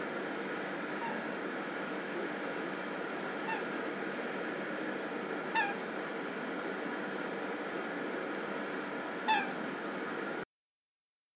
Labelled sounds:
Eurasian Coot (Fulica atra)
- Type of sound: nocturnal flight call
- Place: Dosolo (near Villastrada), Provincia di Mantova, Lombardia, Italy
- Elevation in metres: 20
- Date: 2020-04-02 22:46